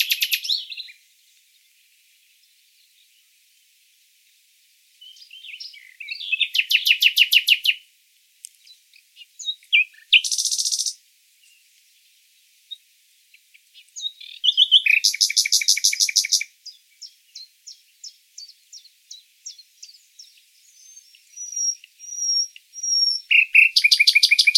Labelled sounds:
Common Nightingale (Luscinia megarhynchos)
- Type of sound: song